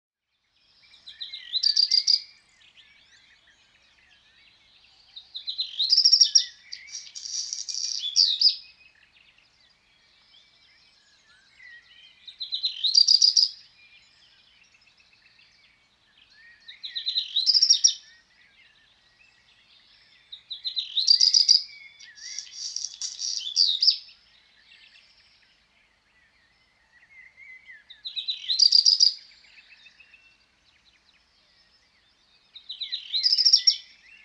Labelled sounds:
Black Redstart (Phoenicurus ochruros)
- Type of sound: song
- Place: Cordes-sur-Ciel, Tarn, Occitanie, France
- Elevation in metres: 280
- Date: 2022-05-22 05:25